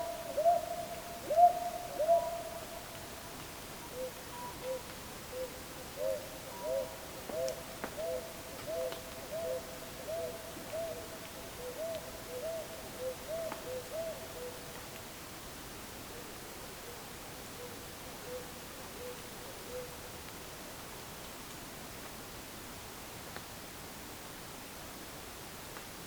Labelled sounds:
Northern Boobook (Ninox japonica)
- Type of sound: song